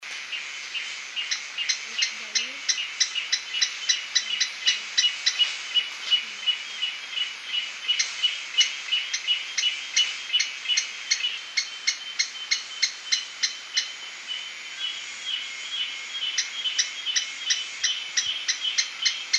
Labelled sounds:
Helmeted Pygmy Tyrant (Lophotriccus galeatus)
- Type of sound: call
- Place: Rio Curiaú, Macapá, Amapá, Brazil
- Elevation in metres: 15
- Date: 1996-11-19 11:00